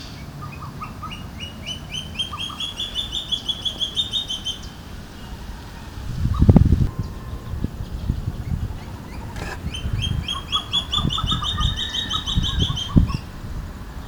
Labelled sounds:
Gabar Goshawk (Micronisus gabar)
- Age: adult
- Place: University Campus, Maiduguri, Borno, Nigeria
- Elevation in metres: 340
- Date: 2020-08-08 17:00
- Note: Silhouette of a bird of prey seen. Further sightings with vocalizations confirmed this to be a Gabar Goshawk XC582158. Both the common and the rare melanistic morphs of this species were observed to make this call several times in the University Campus in August 2020